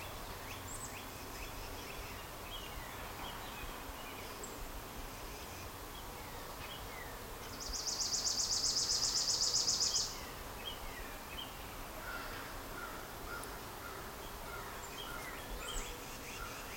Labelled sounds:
Chipping Sparrow (Spizella passerina)
- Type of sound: song